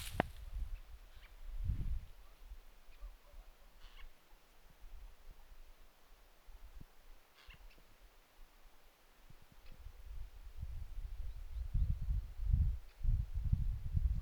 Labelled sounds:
Eurasian Jay (Garrulus glandarius)
- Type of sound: call
- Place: Gmina Leśna, lubański, Dolnośląskie, Poland
- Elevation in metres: 420
- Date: 2020-11-08 11:00
- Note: Habitat: coniferous forest bordering with fields